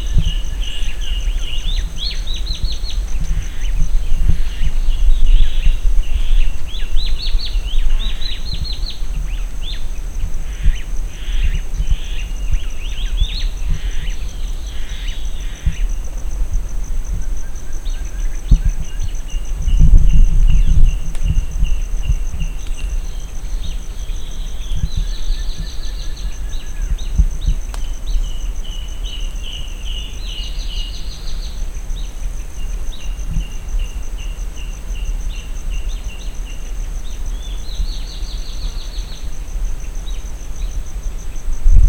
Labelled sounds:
Striated Antbird (Drymophila devillei)
- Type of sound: song
- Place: Ramal Seringal Cachoeira, Xapuri, Acre, Brazil
- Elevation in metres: 260
- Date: 2013-06-23 06:30